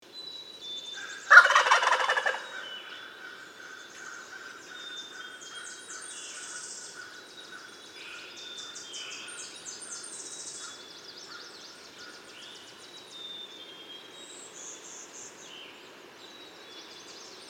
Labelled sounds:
Wild Turkey (Meleagris gallopavo)
- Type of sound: song
- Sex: male
- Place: Richardson Nature Center, Hennepin, Minnesota, United States
- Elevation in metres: 280
- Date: 2013-05-19 06:06
- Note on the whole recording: Unseen bird 'gobbling' from a steep wooded hillside bordering a small lake in deciduous woodland. Other turkeys can be heard in the background. Recorded with homemade parabolic reflector. Light filtering below 400Hz